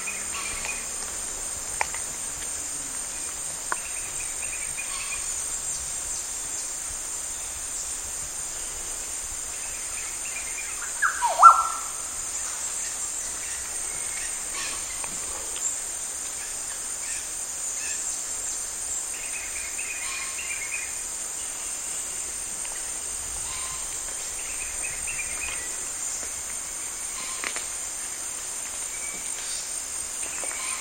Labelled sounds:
Dusky-brown Oriole (Oriolus phaeochromus)
- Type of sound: song